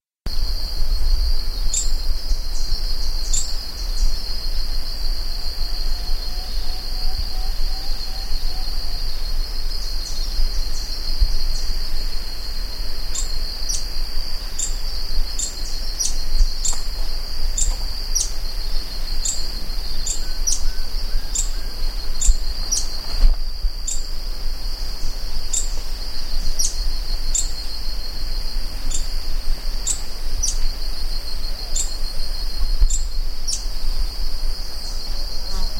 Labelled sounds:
Napo Sabrewing (Campylopterus villaviscensio)
- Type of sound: lekking
- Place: Wildsumaco Wildlife Sanctuary, Napo, Ecuador
- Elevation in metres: 1400
- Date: 2010-08-20 09:00